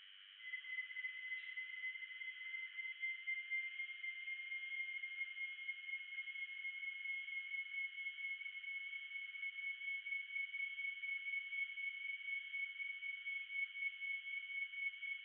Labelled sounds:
Southern Nightingale-Wren (Microcerculus marginatus)
- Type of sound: song